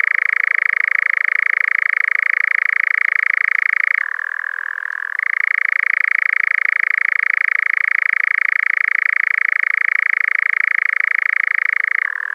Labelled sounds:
European Nightjar (Caprimulgus europaeus)
- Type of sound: song